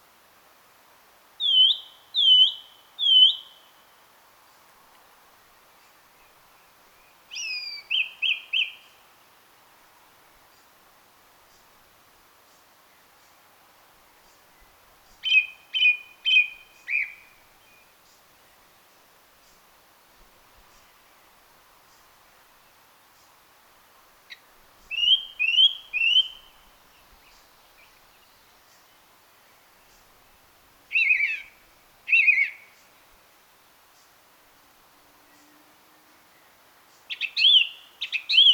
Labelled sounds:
Song Thrush (Turdus philomelos)
- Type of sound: song